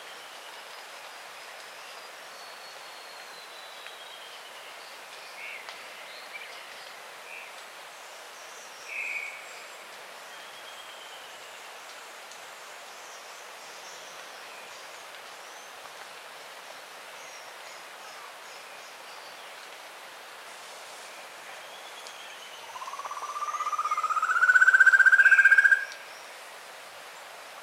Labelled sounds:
Rufous-tailed Antthrush (Chamaeza ruficauda)
- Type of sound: song